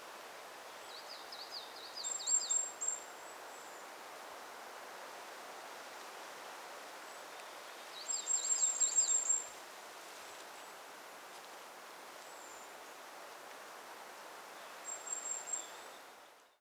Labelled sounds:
Common Firecrest (Regulus ignicapilla)